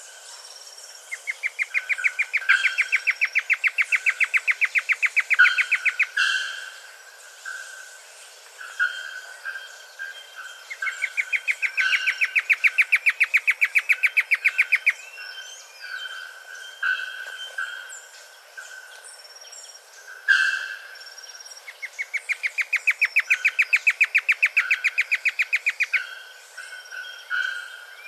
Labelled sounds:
Black-hooded Antwren (Formicivora erythronotos)
- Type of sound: song
- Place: Perequê - Angra dos Reis - RJ, Brazil
- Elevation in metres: 10
- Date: 2016-08-31 09:00